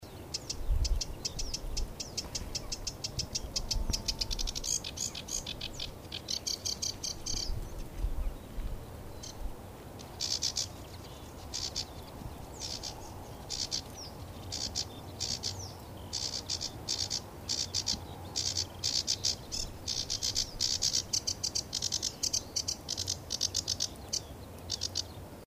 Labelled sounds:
Sedge Warbler (Acrocephalus schoenobaenus)
- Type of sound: song
- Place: Chevington Pools, Northumberland, United Kingdom
- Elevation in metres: 2
- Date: 2011-04-20 08:00